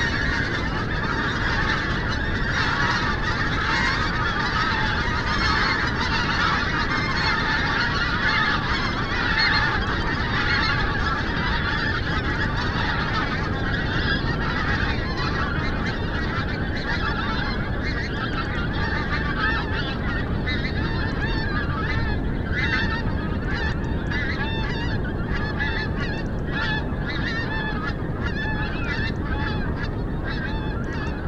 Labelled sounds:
Pink-footed Goose (Anser brachyrhynchus)